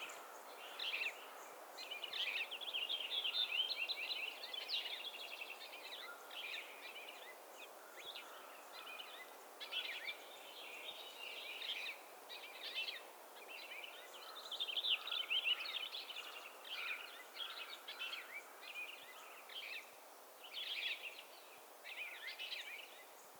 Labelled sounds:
Cassin's Finch (Haemorhous cassinii)